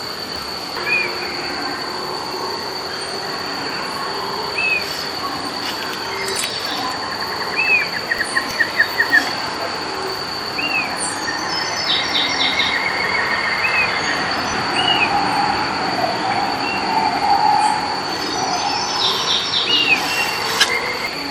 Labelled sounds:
Chilean Elaenia (Elaenia chilensis)
- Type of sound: song
- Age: adult
- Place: Setor Samambaia, mata seca, perto da UFG-Agronomia, Goiânia-Goiás, Brazil
- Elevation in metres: 750
- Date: 2020-10-09 6:04